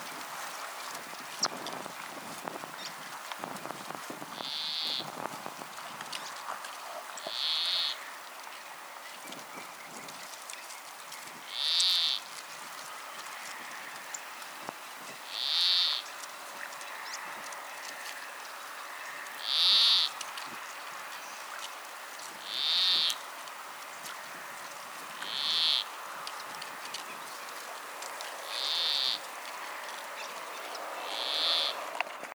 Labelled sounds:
Peruvian Plantcutter (Phytotoma raimondii)
- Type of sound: song?